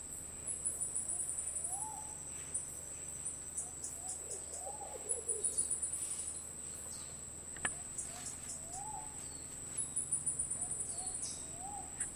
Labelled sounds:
Enggano Cuckoo-Dove (Macropygia cinnamomea)
- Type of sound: song
- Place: near Desa Kahyapu, Enggano, North Bengkulu, Bengkulu, Indonesia
- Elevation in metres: 20
- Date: 2014-06-11